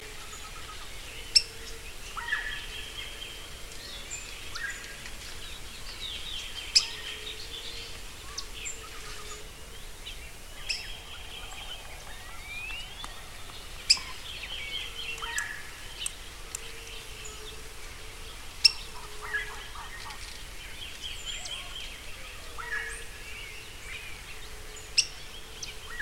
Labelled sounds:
Black-headed Grosbeak (Pheucticus melanocephalus)
- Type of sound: call
- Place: Cerro de San Juan, Nayarit, Mexico
- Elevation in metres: 1000
- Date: 2002-04-06 09:30
- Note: ID certainty 90%. (Archiv. tape 147 side A track 38 seq. A)